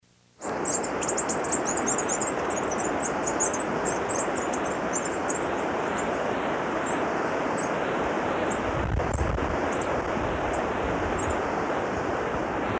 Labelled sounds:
Lacrimose Mountain Tanager (Anisognathus lacrymosus)
- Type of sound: song
- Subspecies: palpebrosus
- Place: Napo: 1 km below Oyacachi, Ecuador
- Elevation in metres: 3150
- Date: 1997-04-04 09:30